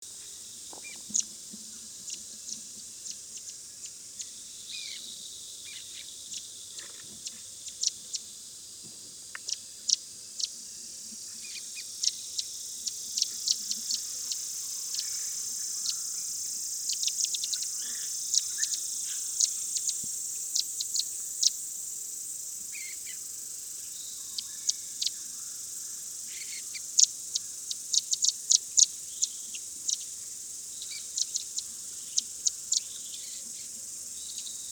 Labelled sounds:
Velvet-fronted Nuthatch (Sitta frontalis)
- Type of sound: call
- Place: Bondla Wildlife Sanctuary, North Goa, Goa, India
- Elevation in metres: 320
- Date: 2011-05-21 08:05